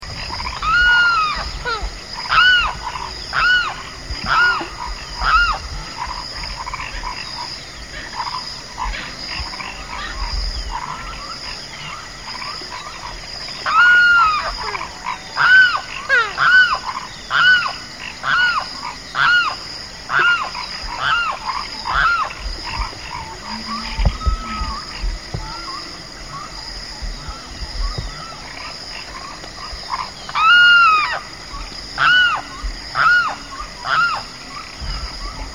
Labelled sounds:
Limpkin (Aramus guarauna)
- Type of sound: call, song
- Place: Near Trinidad, along the road to Santa Cruz, Beni, Bolivia
- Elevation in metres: 125
- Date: 1997-02-20 5:45